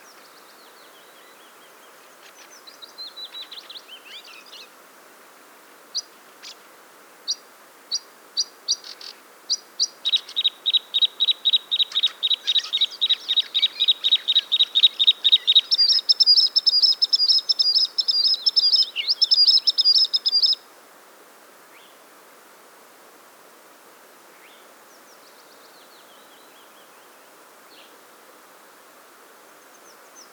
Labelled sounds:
Bluethroat (Luscinia svecica)
- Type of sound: song